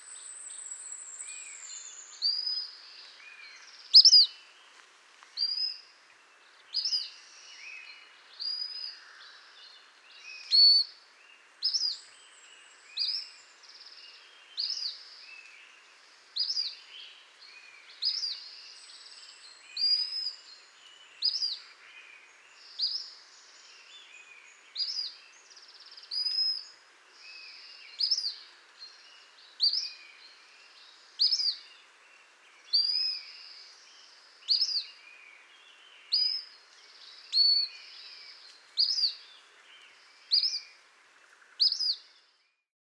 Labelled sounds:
Patagonian Tyrant (Colorhamphus parvirostris)